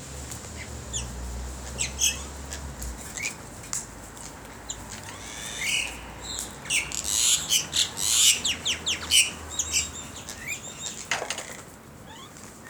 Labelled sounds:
Australian White Ibis (Threskiornis molucca)
- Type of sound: call